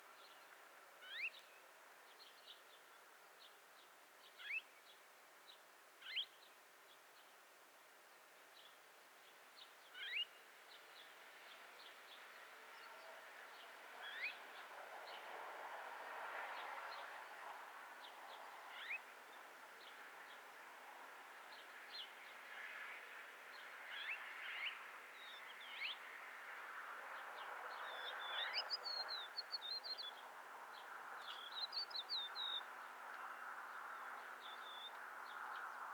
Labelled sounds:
Crested Lark (Galerida cristata)
- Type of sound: call, song
- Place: Gmina Głogów (near Głogów), Powiat głogowski, Dolnośląskie, Poland
- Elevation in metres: 110
- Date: 2020-08-09 09:30